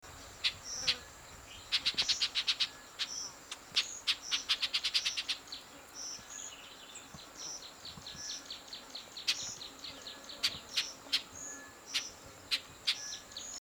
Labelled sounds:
Little Weaver (Ploceus luteolus)
- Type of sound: call
- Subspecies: kavirondensis
- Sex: male
- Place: Ruma National Park, Kenya
- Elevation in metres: 1200
- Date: 2020-03-06 11:30